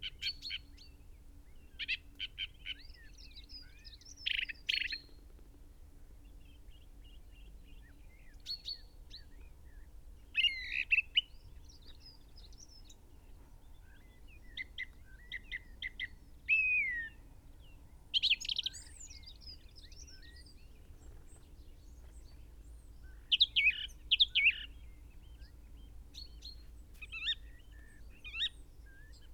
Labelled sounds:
Song Thrush (Turdus philomelos)
- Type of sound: song